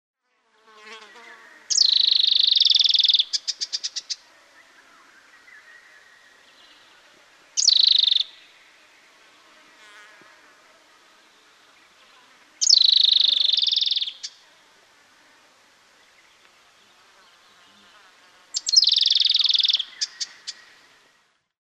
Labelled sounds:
Dusky Sunbird (Cinnyris fuscus)
- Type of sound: song
- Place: Spitzkoppe, Namibia
- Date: 2016-11-10 8:00